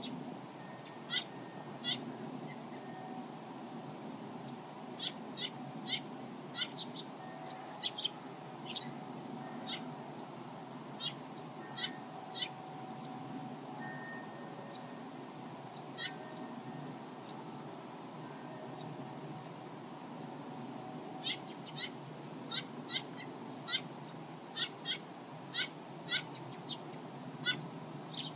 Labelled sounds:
Eurasian Tree Sparrow (Passer montanus)